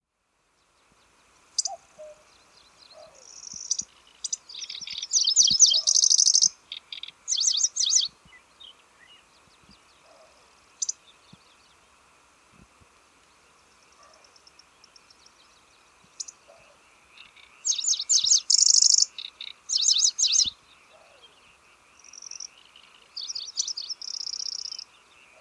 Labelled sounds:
Pallas's Grasshopper Warbler (Helopsaltes certhiola)
- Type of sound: song
- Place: Muraviovka Park, Russian Federation
- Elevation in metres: 120
- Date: 2016-06-02 21:30